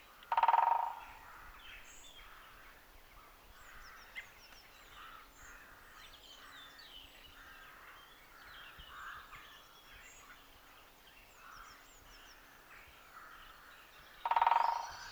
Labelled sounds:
Great Spotted Woodpecker (Dendrocopos major)
- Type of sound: drumming
- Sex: male
- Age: adult
- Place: Great Britain (near Woodeaton), Oxfordshire, England, United Kingdom
- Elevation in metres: 70
- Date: 2021-02-27 11:28
- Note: Comments: Same bird as XC625182. Recording modifications: No edits. Recorded using Olympus LS-P1. Habitat (inc. vegetation and level): Isolated dead tree in a hedgerow, bird atop the tree. Behaviour: Bird drumming from different positions on the same branch. Sex (with ID cues): Male - clear red patch on the head. Weather and other conditions: Sunny morning with nearly no wind. Comments on other birds: None